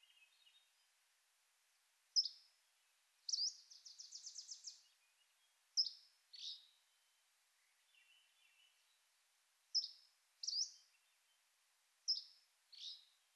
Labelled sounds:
American Dusky Flycatcher (Empidonax oberholseri)
- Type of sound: song